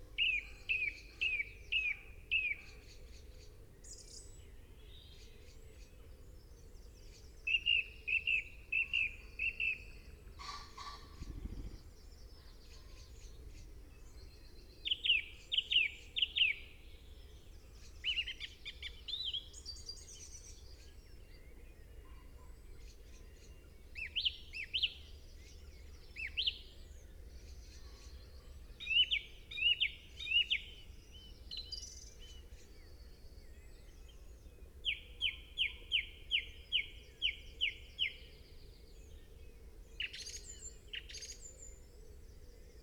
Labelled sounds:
Song Thrush (Turdus philomelos)
- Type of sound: song